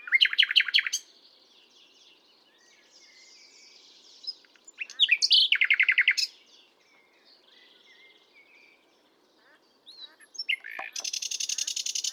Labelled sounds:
Common Nightingale (Luscinia megarhynchos)
- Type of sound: song